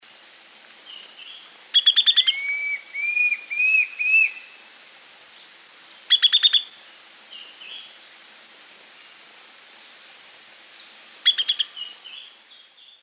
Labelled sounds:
Fork-tailed Tody-Tyrant (Hemitriccus furcatus)
- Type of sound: song
- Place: Ubatuba, SP. Folha Seca, Brazil
- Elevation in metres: 30
- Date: 1997-05-29 08:29
- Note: Humid forest on the foothills of the coastal escarpment. Two birds, probably a pair